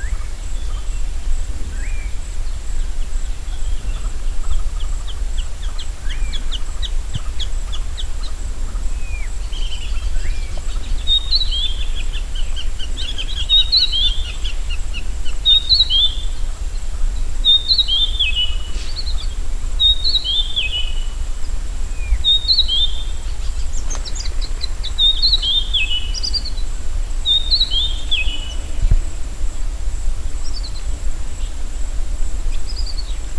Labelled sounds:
Red-backed Mousebird (Colius castanotus)